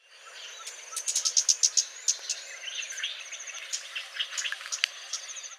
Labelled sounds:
Thick-billed Flowerpecker (Dicaeum agile)
- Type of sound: call
- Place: Tambon Huai Mae Priang, Amphoe Kaeng Krachan, Chang Wat Phetchaburi, Thailand
- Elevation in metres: 220
- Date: 2016-04-13 08:30